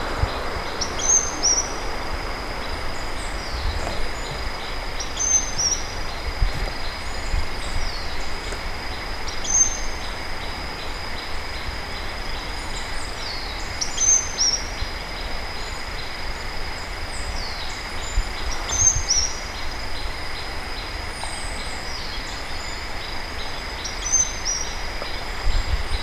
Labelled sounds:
White-winged Tanager (Piranga leucoptera)
- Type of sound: song
- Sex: male
- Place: La Escalera - Canaima National Park - Venezuela, Venezuela
- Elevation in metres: 1400
- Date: 2017-01-29 07:00